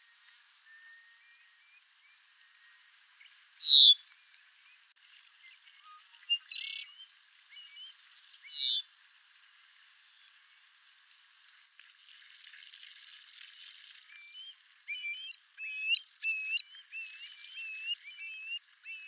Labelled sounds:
Red-winged Blackbird (Agelaius phoeniceus)